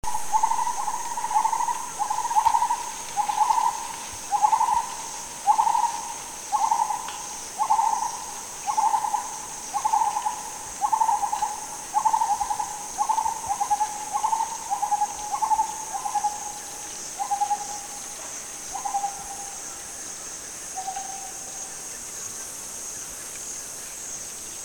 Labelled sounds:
Lineated Barbet (Psilopogon lineatus)
- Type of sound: call
- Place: Tambon Ko, Amphoe Li, Chang Wat Lamphun, Thailand
- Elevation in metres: 450
- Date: 2014-03-08 17:30
- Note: Tall, recently burned deciduous forest along Thung Kik Road